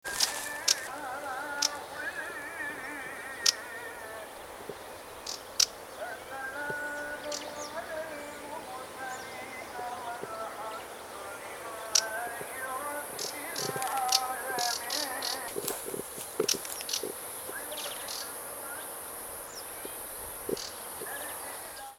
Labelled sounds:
Masked Shrike (Lanius nubicus)
- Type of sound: alarm call
- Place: Ayvalık, Turkey
- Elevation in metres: 90
- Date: 2008-06-16